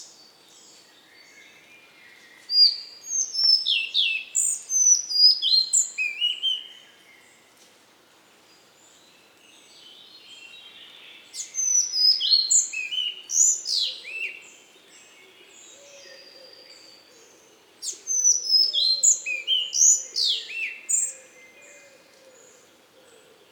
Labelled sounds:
Collared Flycatcher (Ficedula albicollis)
- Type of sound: song